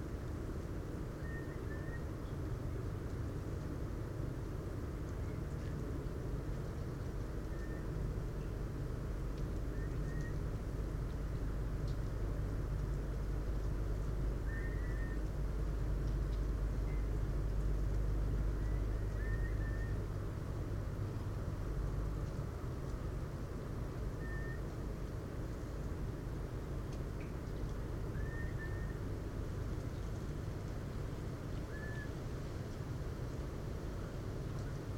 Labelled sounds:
Eurasian Curlew (Numenius arquata)
- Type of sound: nocturnal flight call